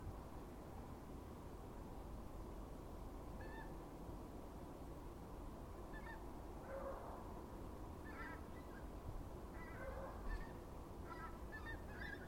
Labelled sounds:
Pink-footed Goose (Anser brachyrhynchus)
- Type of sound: flight call, nocturnal flight call
- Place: Great Britain (near Nafferton), East Riding of Yorkshire, England, United Kingdom
- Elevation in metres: 10
- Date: 2020-11-13 16:43
- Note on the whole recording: A flock of Pink-footed Geese go over the house at civil dusk